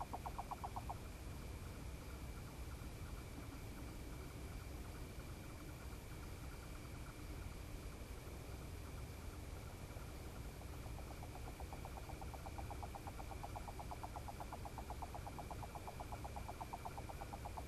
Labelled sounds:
Red-necked Nightjar (Caprimulgus ruficollis)